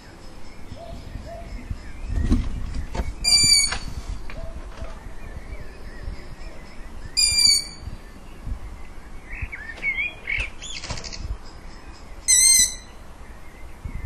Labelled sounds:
Long-eared Owl (Asio otus)
- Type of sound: begging call